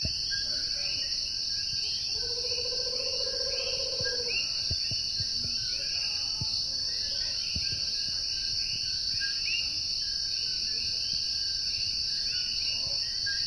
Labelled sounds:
Puerto Rican Owl (Gymnasio nudipes)
- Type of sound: call
- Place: Arecibo Observatory, Puerto Rico
- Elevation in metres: 320
- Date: 2012-03-09 22:21
- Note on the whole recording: Natural vocalizations by two birds that were perched only a few inches from each other on a branch that was overhanging the edge of the parking lot. The birds wiggled their wings when the "cackling" sound occurred. Coqui frogs and insects are also audible and are quite loud. Voices of guards at the observatory are also audible in the background. Modifications to the file: cropped at the end. Equipment: Olympus LS-10